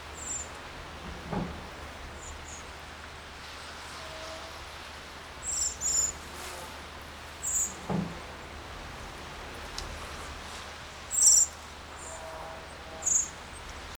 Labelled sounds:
Common Blackbird (Turdus merula)
- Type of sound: flight call
- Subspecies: merula
- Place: North Sea, offshore, Germany
- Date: 2017-03-08